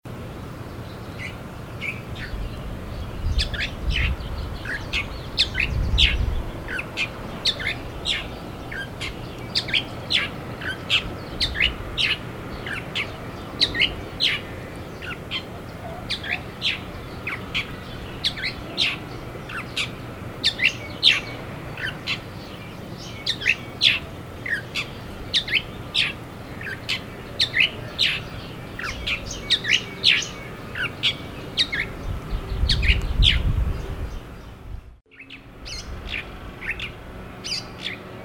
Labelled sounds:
San Cristobal Mockingbird (Mimus melanotis)
- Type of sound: song
- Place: Galápagos: San Cristobal: Cerro Tijeretas, Ecuador
- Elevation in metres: 30
- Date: 2022-03-09 11:49